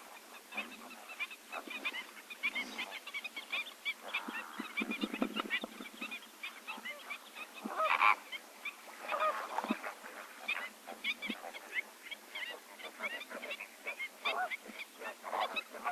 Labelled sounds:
Greater Flamingo (Phoenicopterus roseus)
- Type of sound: call